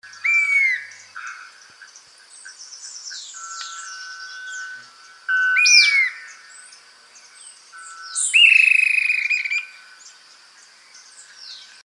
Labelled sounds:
Swainson's Flycatcher (Myiarchus swainsoni)
- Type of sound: call
- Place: La Escalera, Bolívar, Venezuela
- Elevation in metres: 1400
- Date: 2009-03-26